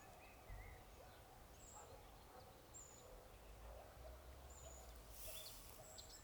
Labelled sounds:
Eurasian Treecreeper (Certhia familiaris)
- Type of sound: call
- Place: Sorgente del Cantaro, Rieti, Provincia di Rieti, Lazio, Italy
- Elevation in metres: 400
- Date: 2020-04-27 19:00
- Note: Near a dense canopy along a water spring